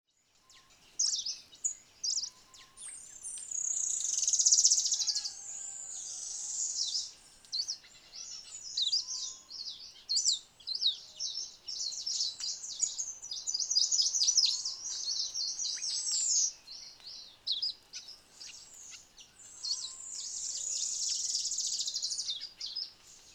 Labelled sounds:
Buff-barred Warbler (Phylloscopus pulcher)
- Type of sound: song
- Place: Cloud's End, Uttarakhand, India
- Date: 2019-04-18 5:54